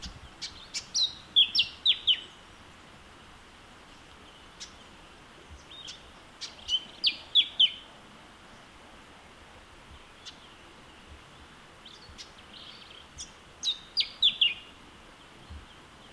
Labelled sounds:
Grey Sunbird (Cyanomitra veroxii)
- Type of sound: call
- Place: Port Alfred (near Bathurst), Western District, Eastern Cape, South Africa
- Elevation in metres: 70
- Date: 2015-05-23 09:00
- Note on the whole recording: Bird seen singing from a tree top in a forest environment